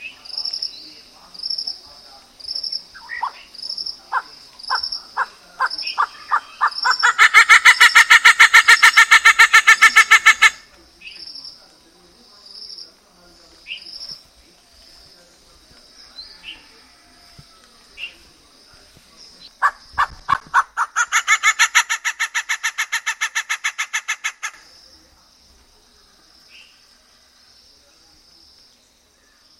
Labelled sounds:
Sri Lanka Grey Hornbill (Ocyceros gingalensis)